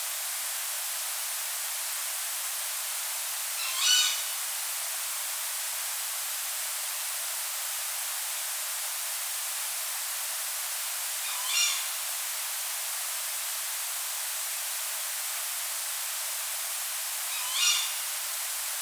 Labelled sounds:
Tawny Owl (Strix aluco)
- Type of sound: call